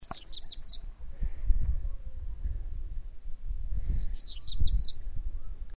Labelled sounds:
Cinnamon-breasted Bunting (Emberiza tahapisi)
- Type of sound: song
- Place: Jemma Escarpment, Ethiopia
- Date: 2009-10-10